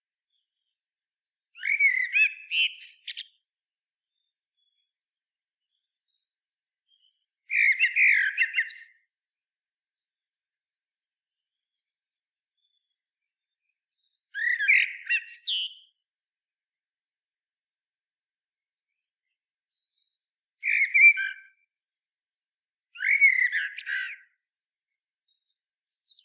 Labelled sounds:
Common Blackbird (Turdus merula)
- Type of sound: song